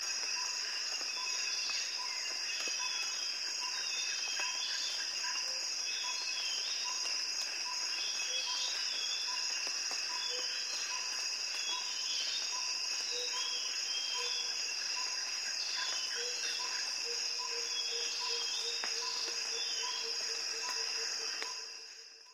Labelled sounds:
Forest Robin (Stiphrornis erythrothorax)
- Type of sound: song
- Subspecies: erythrothorax
- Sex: male
- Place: Parc National de la forêt de Taï (Camp Mangabey area), Ivory Coast
- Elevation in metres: 200
- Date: 2023-10-31 07:30